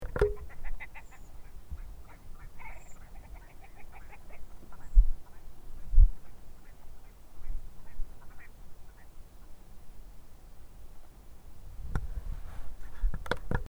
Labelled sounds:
Willow Ptarmigan (Lagopus lagopus)
- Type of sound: call
- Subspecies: scotica
- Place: Great Britain (near Coedpoeth), Wrexham Principal Area, Wales, United Kingdom
- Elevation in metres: 400
- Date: 2019-12-04 07:00
- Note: Pre-dawn calls from birds on moorland